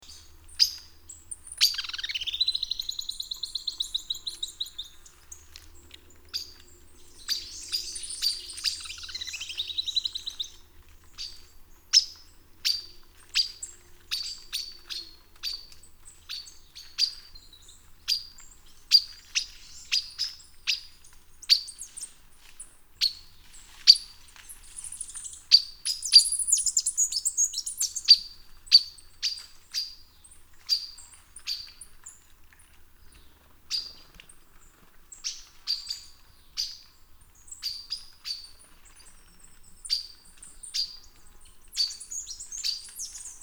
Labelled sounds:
Buffy Tuftedcheek (Pseudocolaptes lawrencii)
- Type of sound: call, song
- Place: Parque Nacional Tapanti, La Esperanza entrance, Cartago, Costa Rica
- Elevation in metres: 2700
- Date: 2011-02-09 09:40
- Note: natural vocalizations; these from a trio of birds moving around actively in the midstorey and calling nearly continuously